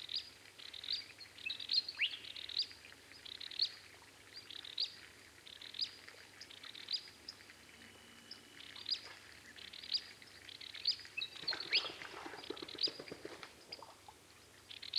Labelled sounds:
Black-fronted Dotterel (Elseyornis melanops)
- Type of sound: call